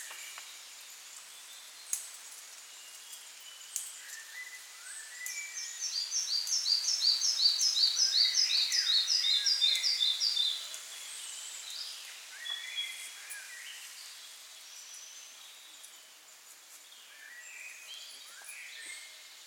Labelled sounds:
Red-breasted Flycatcher (Ficedula parva)
- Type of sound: song